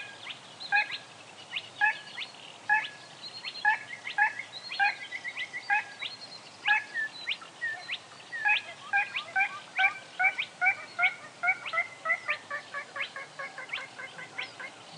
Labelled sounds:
Little Crake (Zapornia parva)
- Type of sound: song